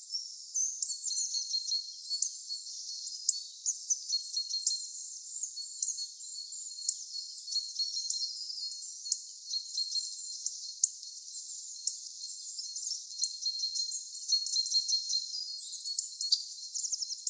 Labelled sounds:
Hawfinch (Coccothraustes coccothraustes)